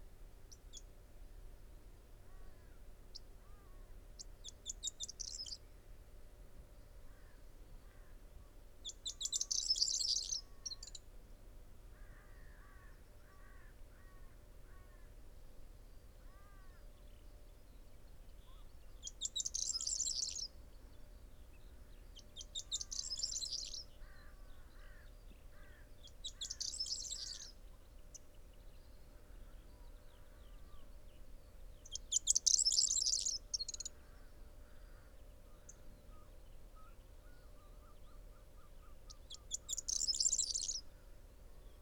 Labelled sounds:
Corn Bunting (Emberiza calandra)